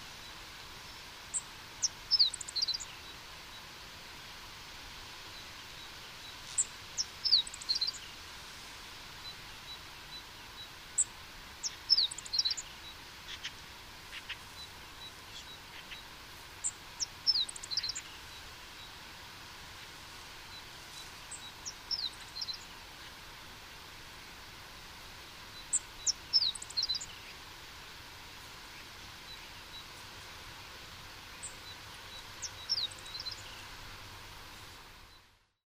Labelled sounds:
Meadow Bunting (Emberiza cioides)
- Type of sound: song